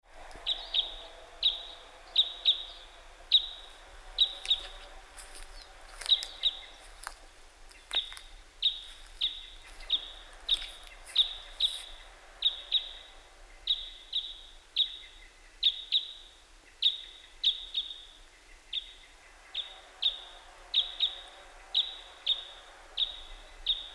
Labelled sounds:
Red Crossbill (Loxia curvirostra)
- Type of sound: flight call
- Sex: male
- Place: Gmina Lipowiec Kościelny, mławski, mazowieckie, Poland
- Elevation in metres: 160
- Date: 2017-03-07 11:00